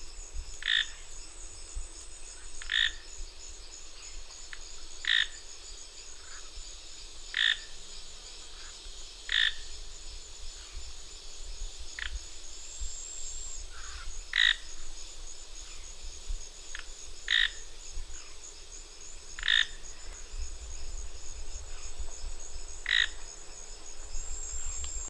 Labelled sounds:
Buff-cheeked Tody-Flycatcher (Poecilotriccus senex)